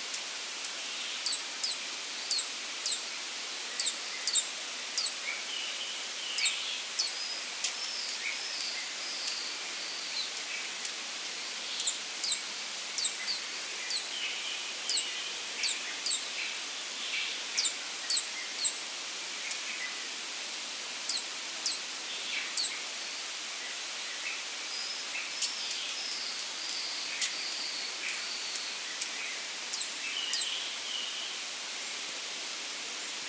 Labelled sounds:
Versicolored Emerald (Chrysuronia versicolor)